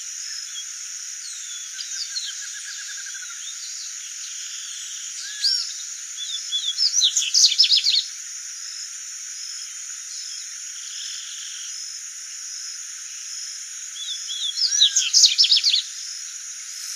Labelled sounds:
Double-collared Seedeater (Sporophila caerulescens)
- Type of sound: song